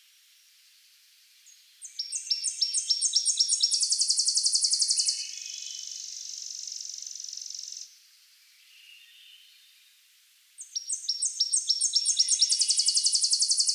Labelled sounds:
Tennessee Warbler (Leiothlypis peregrina)
- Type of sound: song